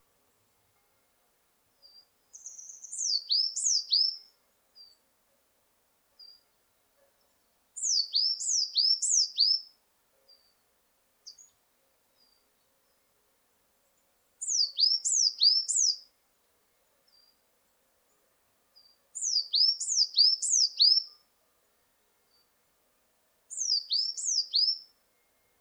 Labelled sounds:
Coal Tit (Periparus ater)
- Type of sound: subsong
- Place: La Jacetania (near Zuriza), Huesca, Aragón, Spain
- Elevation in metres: 1500
- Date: 2023-10-12 10:30